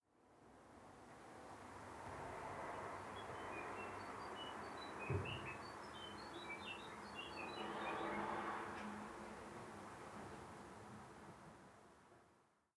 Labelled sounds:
Eurasian Blackcap (Sylvia atricapilla)
- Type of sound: nocturnal flight call
- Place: Hochdorf / Enz, Baden-Württemberg, Germany
- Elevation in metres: 360
- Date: 2017-10-29 19:52
- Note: Recorded early in the evening, already dark, during night migration recording. Just this snippet of song. No idea if the bird was perched or in flight. Maybe nocturnal flight call of Blackcap (see discussion). ID uncertain